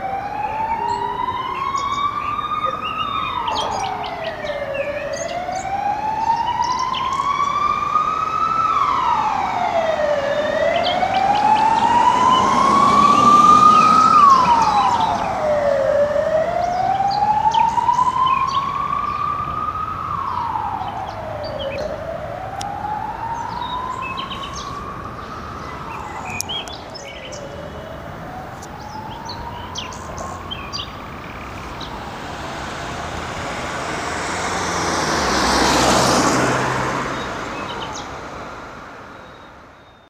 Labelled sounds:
Common Nightingale (Luscinia megarhynchos)
- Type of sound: song